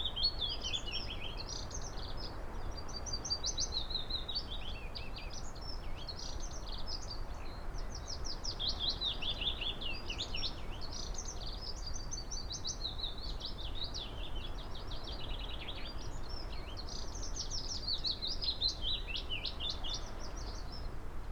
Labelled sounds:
Willow Warbler (Phylloscopus trochilus)
- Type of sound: song